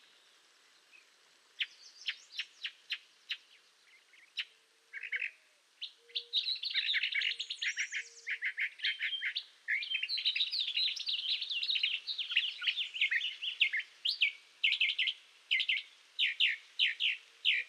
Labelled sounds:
Northern Mockingbird (Mimus polyglottos)
- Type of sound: song